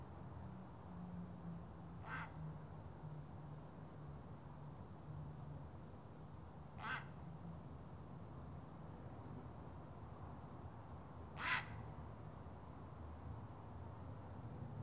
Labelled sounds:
Grey Heron (Ardea cinerea)
- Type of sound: flight call
- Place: Arnhem, Arnhem, Gelderland, Netherlands
- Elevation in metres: 10
- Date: 2016-03-26 23:50